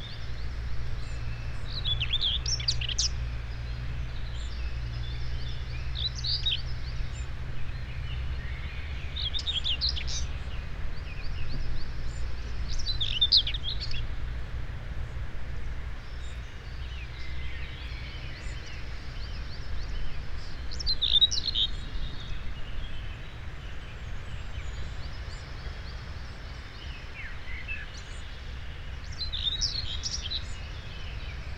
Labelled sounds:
Common Whitethroat (Curruca communis)